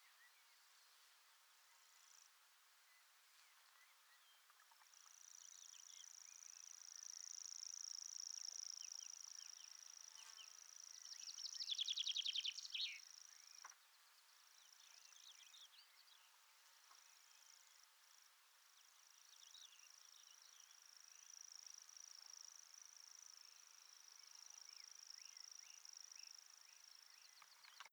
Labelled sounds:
Common Grasshopper Warbler (Locustella naevia)
- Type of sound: song